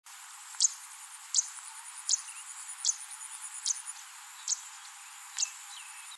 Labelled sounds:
Zitting Cisticola (Cisticola juncidis)
- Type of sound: flight call
- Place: Tambon Mae San, Amphoe Hang Chat, Chang Wat Lampang, Thailand
- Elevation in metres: 280
- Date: 2017-09-09 09:00